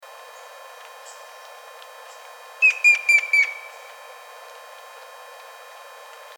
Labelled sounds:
Grey-headed Woodpecker (Picus canus)
- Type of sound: song
- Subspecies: hessei
- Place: Mishmi Hills nr Muyudia Pass, Arunachal Pradesh, India
- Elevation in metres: 2650
- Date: 2013-04-06 08:32